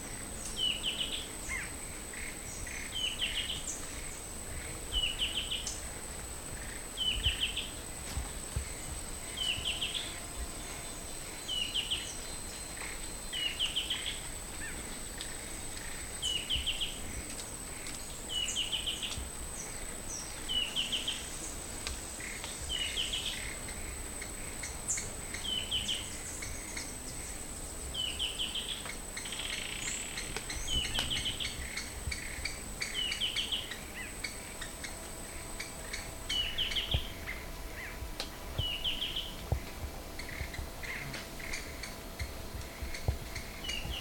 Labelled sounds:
Guianan Warbling Antbird (Hypocnemis cantator)